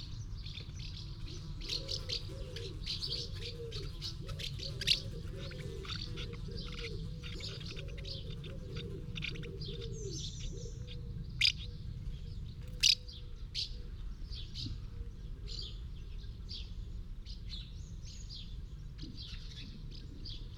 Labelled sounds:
Common House Martin (Delichon urbicum)